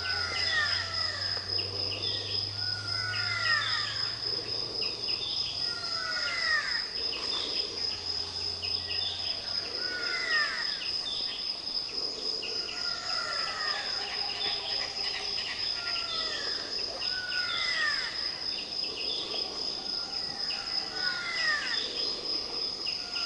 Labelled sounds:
Sickle-billed Vanga (Falculea palliata)
- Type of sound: call